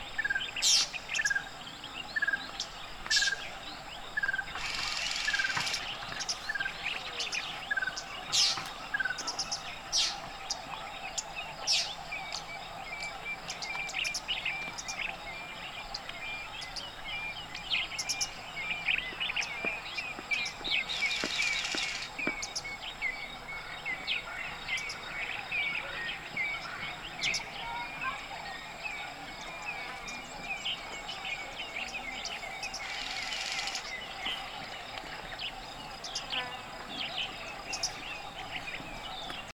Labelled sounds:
Yellow-billed Oxpecker (Buphagus africanus)